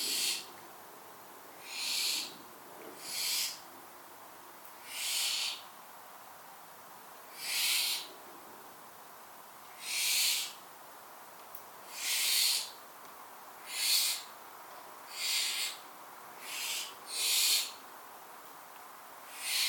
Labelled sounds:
Western Barn Owl (Tyto alba)